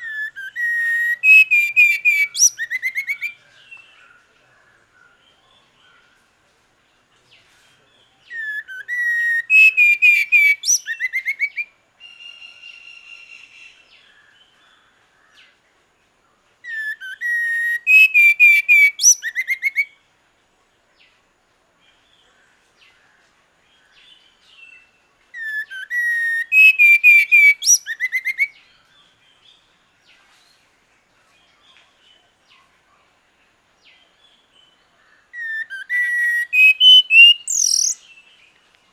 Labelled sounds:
Spot-winged Thrush (Geokichla spiloptera)
- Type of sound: song